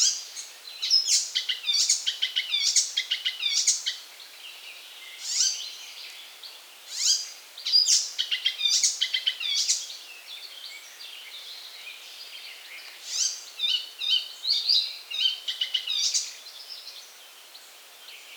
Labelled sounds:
Icterine Warbler (Hippolais icterina)